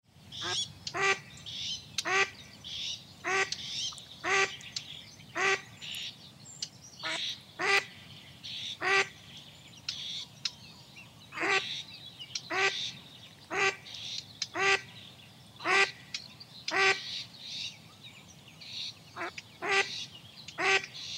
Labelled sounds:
Mallard (Anas platyrhynchos)
- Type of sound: alarm call, call
- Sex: female
- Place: Lümanda vald, Saaremaa, Estonia
- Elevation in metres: 0
- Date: 2017-07-04 03:55
- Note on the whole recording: Alarm caused by White-taled eagle sitting in nearby tree. At 0:43 sec he moves place and at 1:44 he dives low over the water and is gone. Recorded from webcam Beaver (Kobras), Lümanda vald, Saaremaa, Estonia